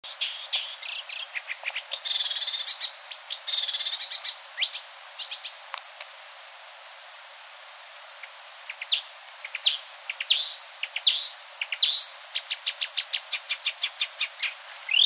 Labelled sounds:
Marsh Warbler (Acrocephalus palustris)
- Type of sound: mimicry/imitation, song
- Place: Kökar, Archipelago, Finland
- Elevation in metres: 1
- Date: 2014-07-08 04:00
- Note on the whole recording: I'm attempting to identify African bird songs and calls in recordings of Marsh warblers. In this recording, the following identifications have been confirmed by F. Dowsett Lemaire: Merops persicus / superciliosus at 5:24.0, 6:14.0, 13:25.0, Pycnonotus barbatus / Pycnonotus tricolor at 12:31.7 and Cisticola bodessa at 03:17.4, 14:49.9,14:51.9. Other possible identifications are Tchagra australis, Cisticola erythrops, Prinia subflava, Camaroptera brachyura, Dryoscopus cubla, Cisticola cantans, Cisticola chiniana, Cisticola natalensis, Chalcomitra senegalensis, Cinnyris talatala, Cinnyris venustus, Lagonosticta senegala, but these are all uncertain. Further input from other ornithologists would be most appreciated! If you belive you have identified a section of the recording where the Marsh warbler is mimicking an African bird species, please send me a message. If you could add a link to a recording of the African bird in question making the particular sound being mimicked, or a similar one, that would help. Please also tell me what part of the recording of the Marsh warbler you think is constituted by mimic of an African bird. I will then update the list of identified species, for all to read. Clearly, if you feel one of the suggested identifications is incorrect, do tell me. European birds being mimicked are: Nuthatch (Sitta europaea) 04:23.4, Blue Tit (Cyanistes caeruleus) 09:59.9, Fieldfare (Turdus pilaris) 00:00.7, Sand martin (Riparia riparia) 09:54.5, Thrush nightingale (Luscinia luscinia) 11:49.2, Buzzard (Buteo buteo) 12:00.9, Sedge warbler (Acrocephalus schoenoebaenus) 09:28.6, Kestrel (Falco tinnunculus) 01:29.8, Linnet (Carduelis cannabina) 10:02.7, Reed warbler (Acrocephalus scirpaceus) 12:38.0, Starling (Sturnus vulgaris) 13:08.4, Passer sp. 08:23.9, Chaffinch (Fringilla coelebs) 08:47.5, Willow warbler (Phylloscopus trochilus) 09:05.2, Blackbird (Turdus merula) 08:32.5, Siskin (Spinus spinus) 07:52.6, Great tit (Parus major) 07:50.8, Goldfinch (Carduelis carduelis) 14:14.9, Barred warbler (Sylvia nisoria ) 14:22.1, Barn swallow (Hirundo rustica) 13:01.9, Yellow wagtail (Motacilla flava) 13:30.8, Yellowhammer (Emberiza citrinella) 04:14.2, Greenfinch (Chloris chloris) 00:08.6, Icterine warbler (Hippolais icterina) 00:29.0, White wagtail (Motacilla alba) 05:07.1, House martin (Delichon urbicum) 05:00.7, Red-backed shrike (Lanius collurio ) 03:19.2, Bee-eater (Merops apiaster) 10:34.1 Label files for use with Audacity can be downloaded here. The way to use these it by downloading the sound file from Xeno Canto, downloading one or more of these label files by selecting 'save as' and then importing the sound file and the label file(s) into Audacity. It presents identified European and African species using Scientific names, Common Swedish names and Common English names, respectively. A set of recurring unidentified sounds are also labelled, using onomatopoetic and other mnemonics. The timing data uses decimal comma, so if your Audacity copy has been set to use decimal point, you must change this before using the label files. An Audacity file with identifications as labels in three tracks, in Swedish, Latin and English can be downloaded by clicking here SNR ≤ 34dB